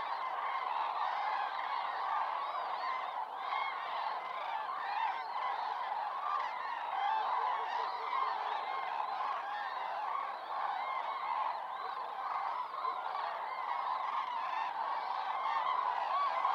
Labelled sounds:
Common Crane (Grus grus)